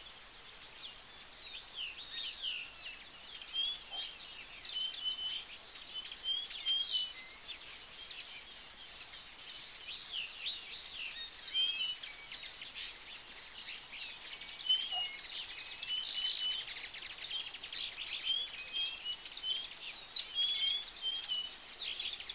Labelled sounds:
Common Linnet (Linaria cannabina)